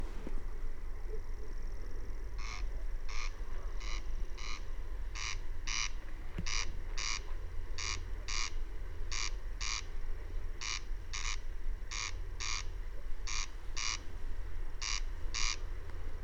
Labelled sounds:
Corn Crake (Crex crex)
- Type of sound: song
- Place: Gmina Białowieża (near Białowieża), Hajnówka County, Podlaskie Voivodeship, Poland
- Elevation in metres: 150
- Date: 2014-05-13 21:32